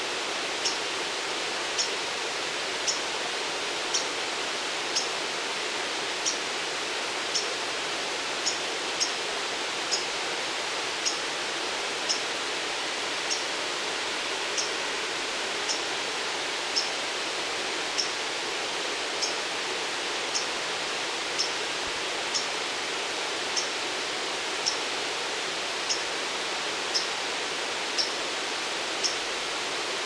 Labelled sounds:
Rufous-breasted Leaftosser (Sclerurus scansor)
- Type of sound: call